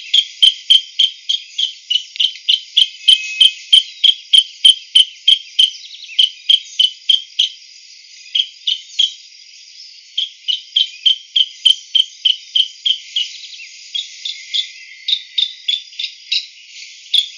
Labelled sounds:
Russet-crowned Crake (Rufirallus viridis)